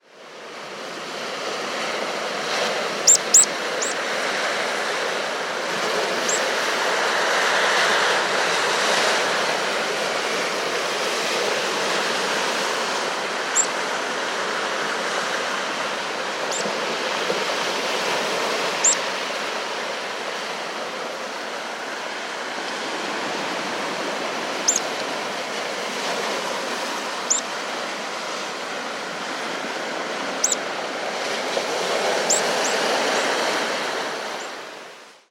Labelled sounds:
European Rock Pipit (Anthus petrosus)
- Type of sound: call
- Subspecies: petrosus
- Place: Dublin, Fingal, County Dublin, Ireland
- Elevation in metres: 10
- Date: 2022-01-04 11:30
- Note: Birds feeding on a stormy beachfront